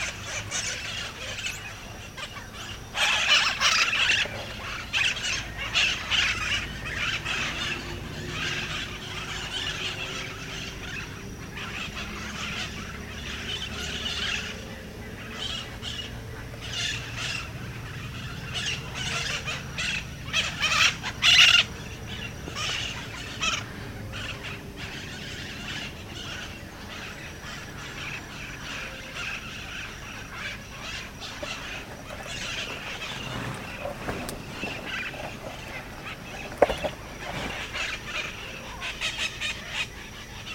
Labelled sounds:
White-eyed Parakeet (Psittacara leucophthalmus)
- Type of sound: song
- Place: Feijó, Acre - Gleba Afluente, Brazil
- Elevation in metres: 220
- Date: 2017-08-17 06:00